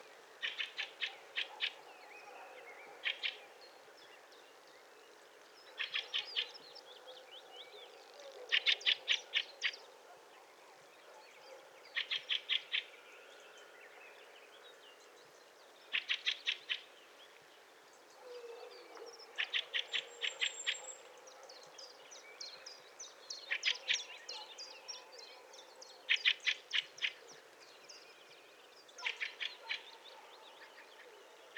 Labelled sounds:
Fieldfare (Turdus pilaris)
- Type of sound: alarm call
- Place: Grande-Rivière Château, Jura, Bourgogne-Franche-Comté, France
- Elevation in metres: 900
- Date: 2021-04-18 09:30